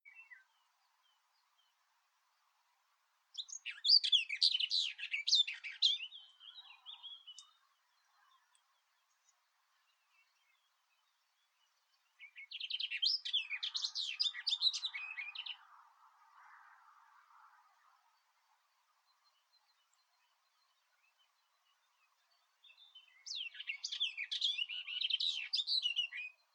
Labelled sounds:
Barred Warbler (Curruca nisoria)
- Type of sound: song
- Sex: male
- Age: adult
- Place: Kupina, Općina Oprisavci, Brodsko-posavska županija, Croatia
- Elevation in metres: 80
- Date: 2021-05-09 09:00